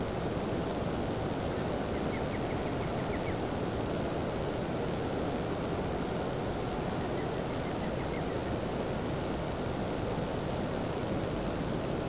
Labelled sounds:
Common Shelduck (Tadorna tadorna)
- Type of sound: nocturnal flight call
- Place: Great Britain (near Highbridge), Somerset, England, United Kingdom
- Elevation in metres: 10
- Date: 2022-05-12 01:56
- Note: A clear night, I'm sure I am having a senior moment as this sounds so familiar but I cannot put my finger on what it is